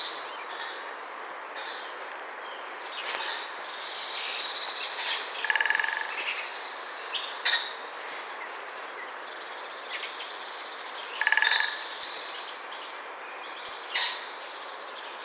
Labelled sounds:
Great Spotted Woodpecker (Dendrocopos major)
- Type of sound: drumming